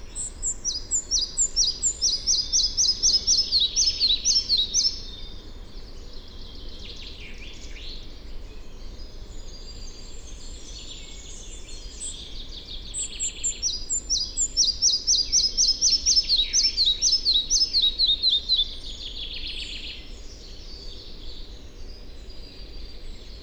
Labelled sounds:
Red-breasted Flycatcher (Ficedula parva)
- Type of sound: song